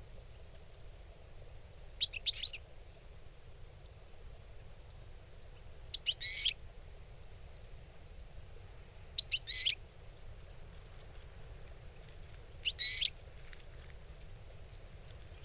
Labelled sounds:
European Goldfinch (Carduelis carduelis)